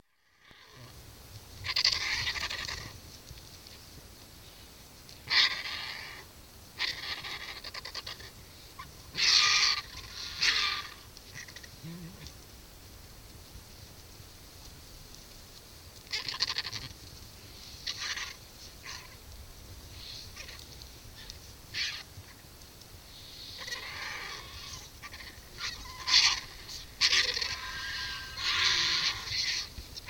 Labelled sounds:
Griffon Vulture (Gyps fulvus)
- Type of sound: call
- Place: Pallars Jussà (near La Torre de Cabdella), Lleida, Catalunya, Spain
- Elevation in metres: 1500
- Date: 2016-08-12 10:00
- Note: Group eating. Sound recorded with a trail camera